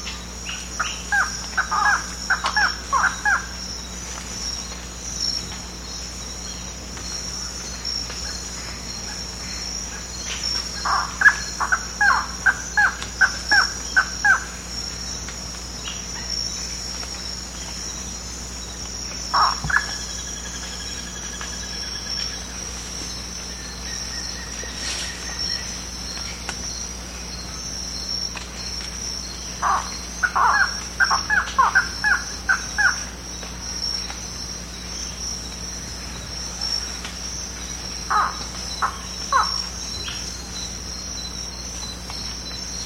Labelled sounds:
Manu Antbird (Cercomacra manu)
- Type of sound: song